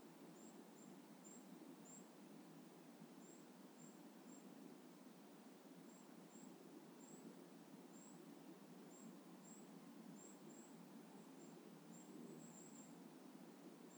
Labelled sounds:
Goldcrest (Regulus regulus)
- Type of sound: call